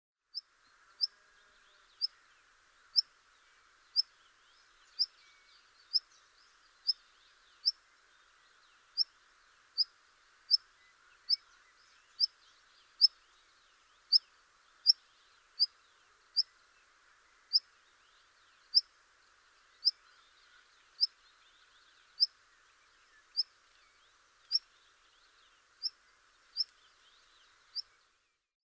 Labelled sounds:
Black Redstart (Phoenicurus ochruros)
- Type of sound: call
- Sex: female
- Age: adult
- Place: Stepantsminda - south east side, Georgia
- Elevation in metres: 1800
- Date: 2023-03-13 10:30